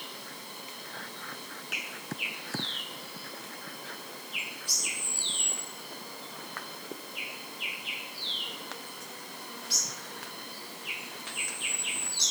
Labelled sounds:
Sulawesi Bush Warbler (Locustella castanea)